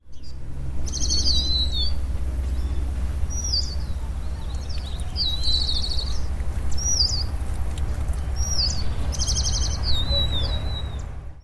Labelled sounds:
Lesser Goldfinch (Spinus psaltria)
- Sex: male
- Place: Pereira, Risaralda, Colombia
- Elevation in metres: 1300
- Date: 2022-12-06 10:30